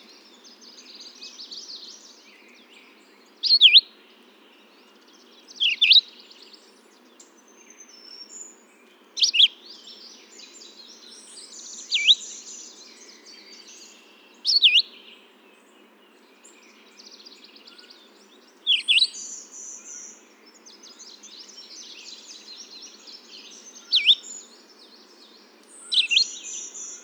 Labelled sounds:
Philadelphia Vireo (Vireo philadelphicus)